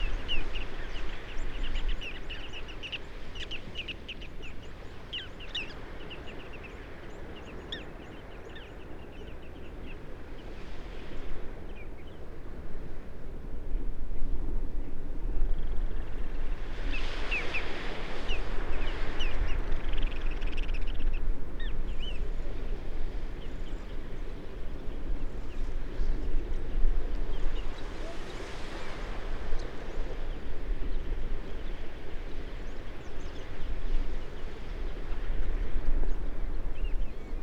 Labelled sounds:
Ruddy Turnstone (Arenaria interpres)
- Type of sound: call
- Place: Amble, Northumberland, England, United Kingdom
- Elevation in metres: 0
- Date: 2016-11-16 07:50
- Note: Turnstone calls ... not filtered ... parabolic ... background noise